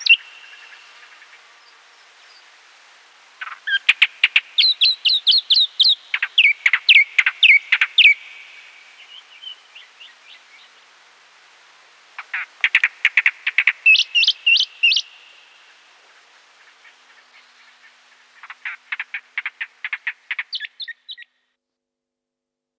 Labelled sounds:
Chilean Mockingbird (Mimus thenca)
- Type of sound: song